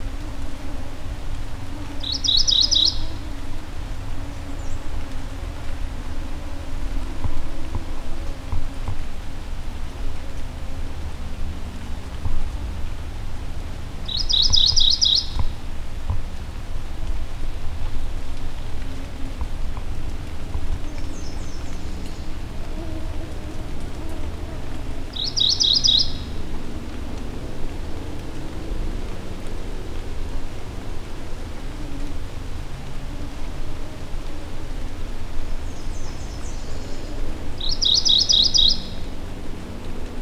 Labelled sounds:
Mourning Warbler (Geothlypis philadelphia)
- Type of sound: song
- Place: Ensign Township (near Ensign), Delta County, Michigan, United States
- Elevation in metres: 220
- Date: 2023-06-10 09:00
- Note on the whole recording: Unmodified recording made from stopped car inside forest (mixed deciduous and conifers). In Nathan Pieplow's terminology, it is Type B, a one-section song. Compare with XC808265, recorded in the same area on the previous day, which is a Type A1 song, with 2 sections. Raining lightly, temperature about 50 degrees